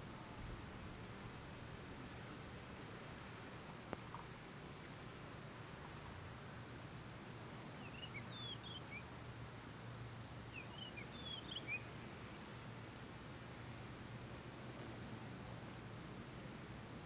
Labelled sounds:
Blue Rock Thrush (Monticola solitarius)